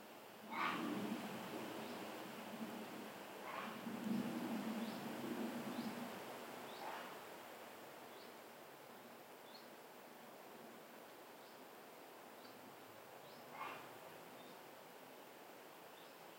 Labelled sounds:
Grey Heron (Ardea cinerea)
- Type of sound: call